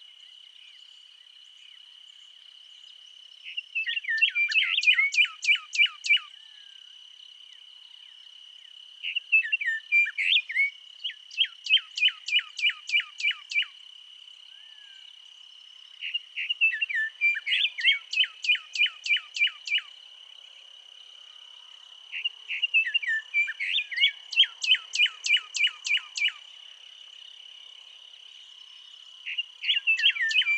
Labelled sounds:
Pyrrhuloxia (Cardinalis sinuatus)
- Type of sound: song